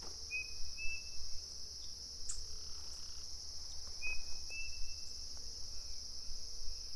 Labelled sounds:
Striped Cuckoo (Tapera naevia)
- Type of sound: song
- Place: Botucatu, São Paulo, Brazil
- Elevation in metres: 850
- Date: 2018-07-14 17:30